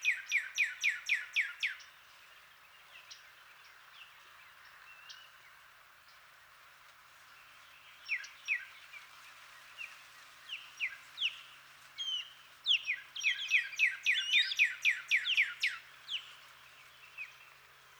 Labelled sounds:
Northern Cardinal (Cardinalis cardinalis)
- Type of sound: song